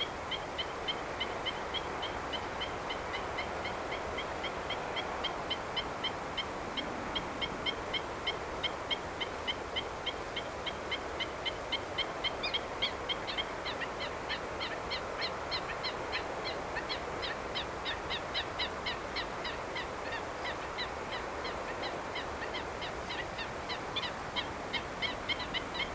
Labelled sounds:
Black-winged Stilt (Himantopus himantopus)
- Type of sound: nocturnal flight call